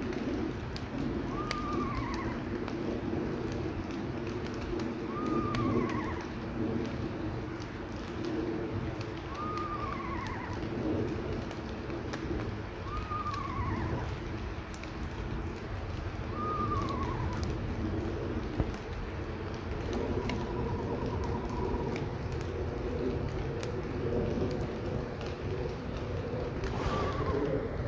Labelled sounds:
Eastern Screech Owl (Megascops asio)
- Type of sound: song